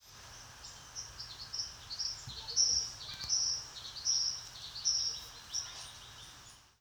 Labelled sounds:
Brown Gerygone (Gerygone mouki)
- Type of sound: song
- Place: Atherton, Tablelands Regional, Queensland, Australia
- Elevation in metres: 800
- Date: 2017-07-26 08:00